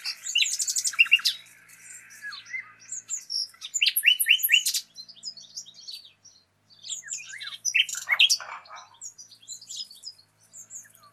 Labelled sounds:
Common Nightingale (Luscinia megarhynchos)
- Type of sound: song